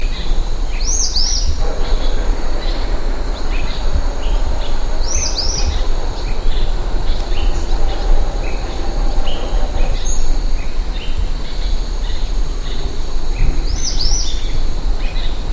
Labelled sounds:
Grey-chinned Minivet (Pericrocotus solaris)
- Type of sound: call
- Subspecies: griseogularis
- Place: Guangdong province, Nan Kun Shan, China
- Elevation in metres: 550
- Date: 2011-07-03